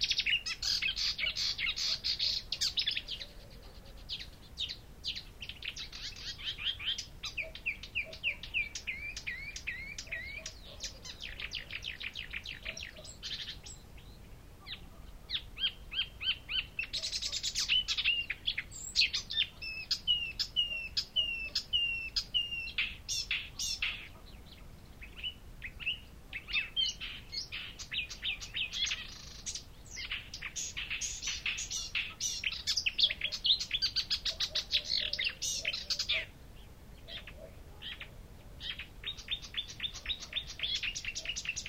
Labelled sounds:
Marsh Warbler (Acrocephalus palustris)
- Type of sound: song